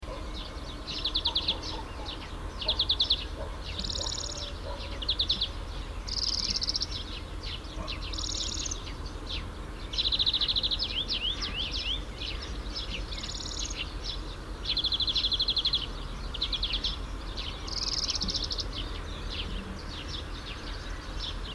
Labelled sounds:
European Greenfinch (Chloris chloris)
- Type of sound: song
- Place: Palazzolo sull'Oglio, Province of Brescia, Lombardy, Italy
- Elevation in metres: 180
- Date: 2013-05-31 09:30